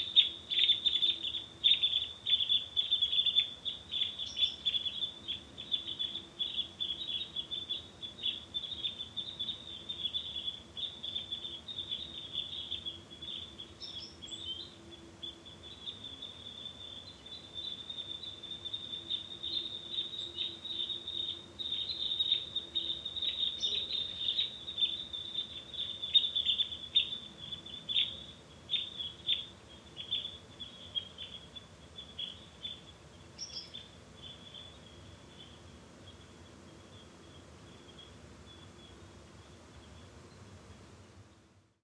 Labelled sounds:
Parrot Crossbill (Loxia pytyopsittacus)
- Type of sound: flight call